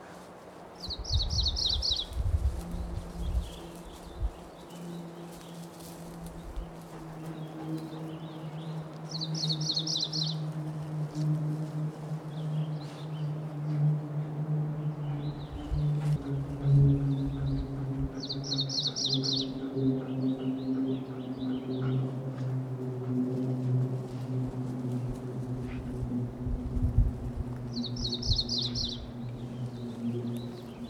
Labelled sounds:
MacGillivray's Warbler (Geothlypis tolmiei)
- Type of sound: song
- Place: Big Elk Meadows Trail, United States
- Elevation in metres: 2300
- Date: 2018-06-12 10:30
- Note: Bird seen in a Ponderosa Pine near a willow stand and small ravine